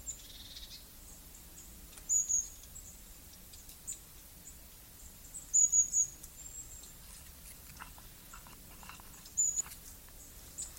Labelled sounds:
Long-tailed Tit (Aegithalos caudatus)
- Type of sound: flight call